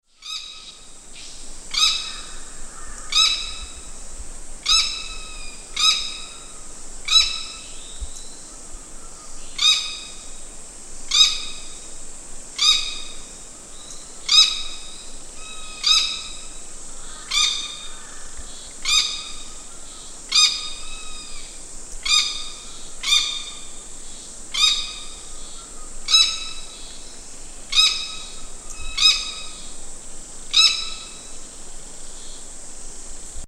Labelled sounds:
Red-vented Barbet (Psilopogon lagrandieri)
- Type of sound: song
- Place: Vietnam Mang Den, Vietnam
- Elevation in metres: 1250